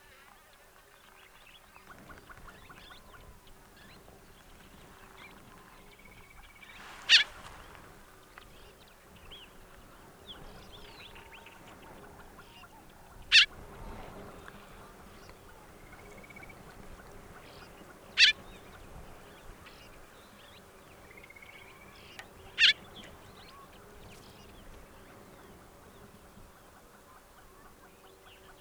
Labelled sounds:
Yellow-spotted Bush Sparrow (Gymnoris pyrgita)
- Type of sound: call